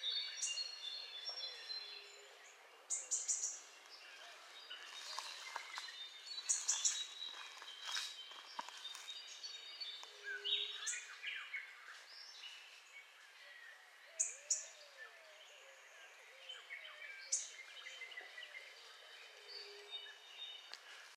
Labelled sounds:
Red-headed Tanager (Piranga erythrocephala)
- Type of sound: call